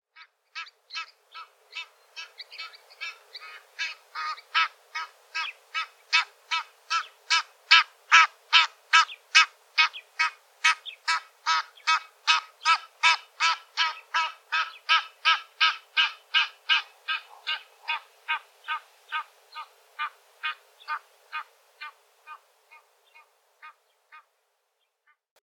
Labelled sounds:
Egyptian Goose (Alopochen aegyptiaca)
- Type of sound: flight call
- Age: adult
- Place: City of Matlosana (near Klerksdorp), Southern DC, North West, South Africa
- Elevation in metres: 1400
- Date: 2021-09-05 06:00
- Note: Bird flying in from far away to small farm dam. Circles overhead, sees me and flies off